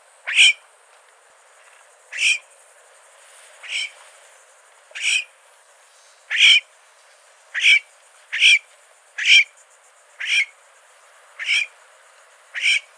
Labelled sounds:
Florida Scrub Jay (Aphelocoma coerulescens)
- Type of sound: call